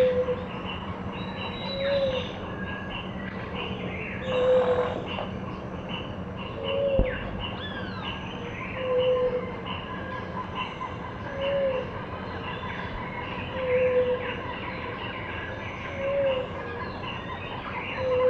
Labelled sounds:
Grey-fronted Dove (Leptotila rufaxilla)
- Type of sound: song